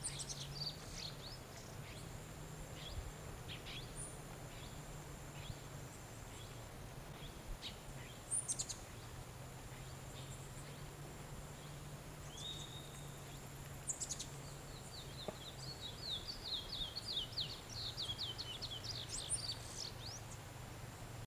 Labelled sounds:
Thick-billed Seed Finch (Sporophila funerea)
- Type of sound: song